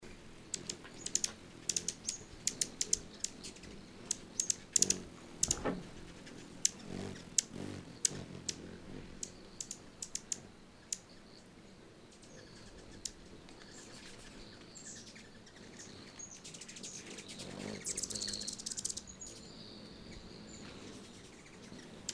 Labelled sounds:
Anna's Hummingbird (Calypte anna)
- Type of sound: call, chase call
- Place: Portal, Arizona, United States
- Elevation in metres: 1400
- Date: 2012-09-04 12:52